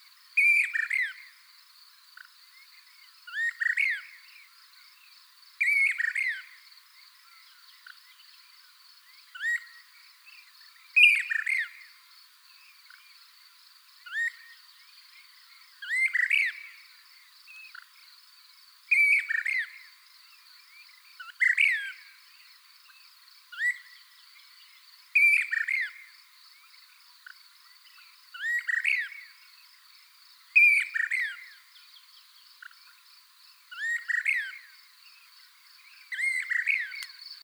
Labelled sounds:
Brown-crested Flycatcher (Myiarchus tyrannulus)
- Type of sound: dawn song